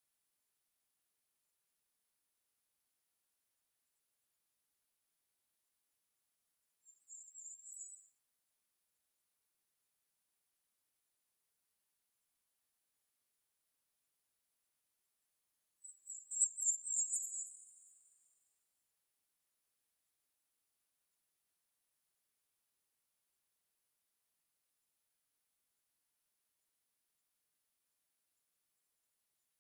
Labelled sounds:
Golden-crowned Kinglet (Regulus satrapa)
- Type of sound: song